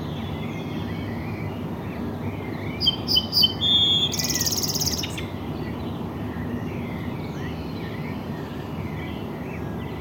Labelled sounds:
Song Sparrow (Melospiza melodia)
- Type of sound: song